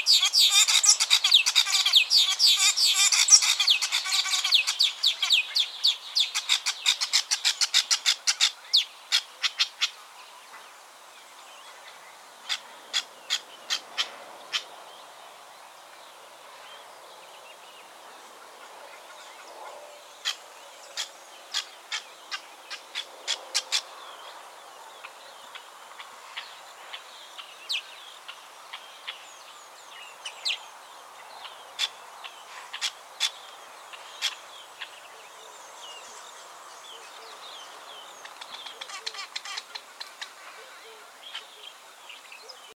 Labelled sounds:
Cape Weaver (Ploceus capensis)